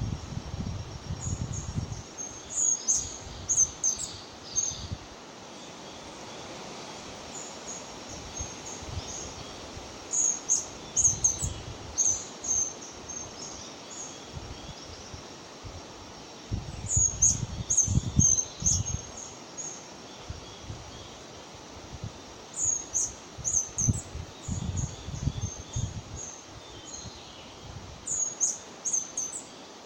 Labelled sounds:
Rufous-tailed Hummingbird (Amazilia tzacatl)
- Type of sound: dawn song